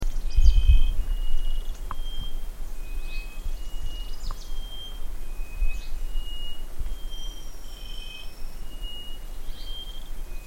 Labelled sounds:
Chestnut-breasted Wren (Cyphorhinus thoracicus)
- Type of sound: song
- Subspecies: dichrous
- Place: Ecuador La Sofia road, Sucumbios, Ecuador
- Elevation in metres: 2440
- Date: 2012-01-17 07:30